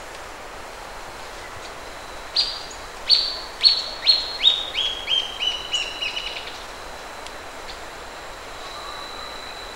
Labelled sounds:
Olivaceous Woodcreeper (Sittasomus griseicapillus)
- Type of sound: song
- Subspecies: sylviellus
- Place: Itatiaia National Park, Rio de Janeiro, Brazil
- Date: 2004-07-29 17:00
- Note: ID certainty 100%. (Archiv. tape 327 side A track 22 seq. A)